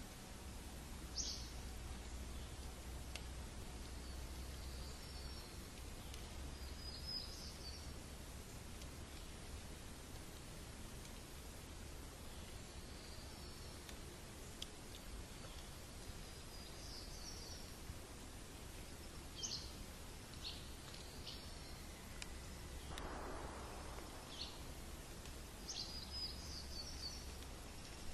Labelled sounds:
Hammond's Flycatcher (Empidonax hammondii)
- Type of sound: call